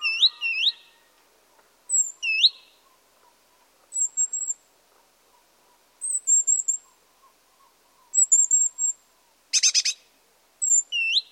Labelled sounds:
Great Tit (Parus major)